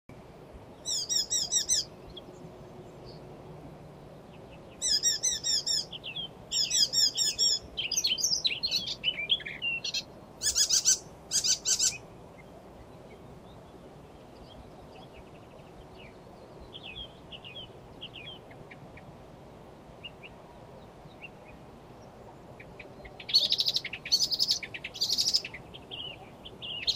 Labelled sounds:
Icterine Warbler (Hippolais icterina)
- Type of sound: song
- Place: Dahme-Spreewald (near Heidesee), Brandenburg, Germany
- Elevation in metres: 40
- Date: 2015-06-08 05:55